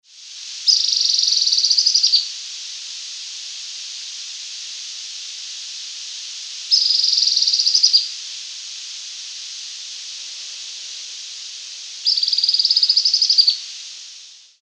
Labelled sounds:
Southern Bristle Tyrant (Pogonotriccus eximius)
- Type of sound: song
- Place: PN Iguazu, Misiones, Argentina
- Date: 1992-08-07